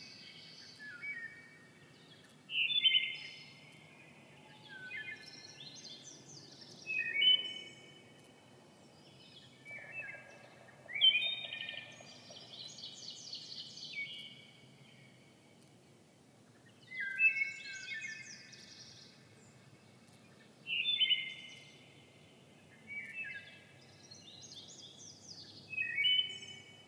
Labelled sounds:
Wood Thrush (Hylocichla mustelina)
- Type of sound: song